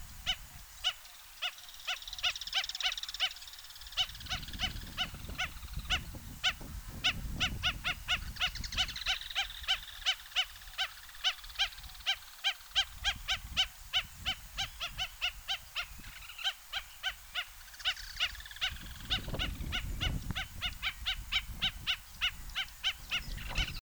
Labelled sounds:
White-backed Stilt (Himantopus melanurus)
- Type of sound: alarm call